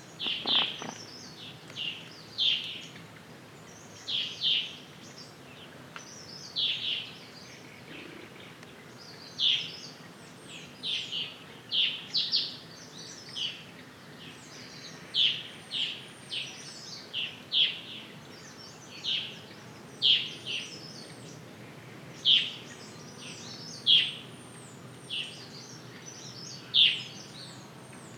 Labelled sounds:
Whiskered Yuhina (Yuhina flavicollis)
- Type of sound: call